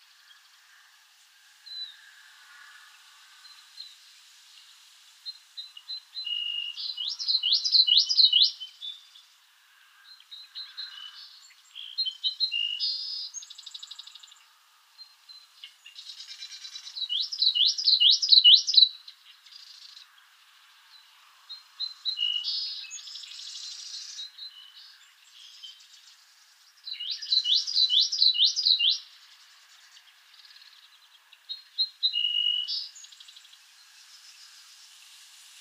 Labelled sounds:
Common Yellowthroat (Geothlypis trichas)
- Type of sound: song